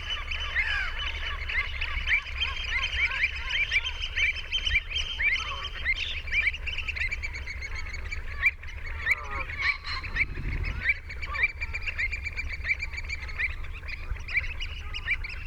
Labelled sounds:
Pied Avocet (Recurvirostra avosetta)
- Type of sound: call